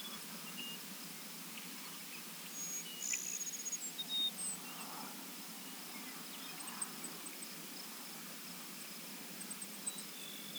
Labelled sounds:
Cassin's Sparrow (Peucaea cassinii)